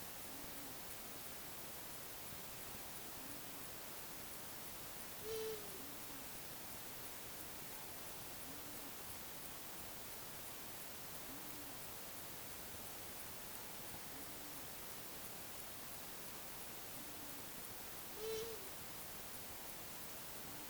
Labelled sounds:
Long-eared Owl (Asio otus)